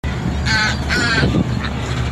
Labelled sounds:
Brown Booby (Sula leucogaster)
- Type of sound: flight call
- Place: São Pedro (near Peniche), Peniche, Leiria, Portugal
- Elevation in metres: 50
- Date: 2017-12-03 14:00